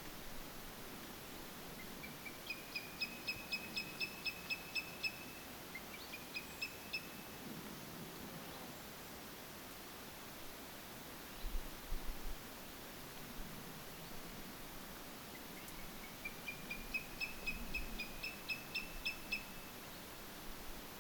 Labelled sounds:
Booted Eagle (Hieraaetus pennatus)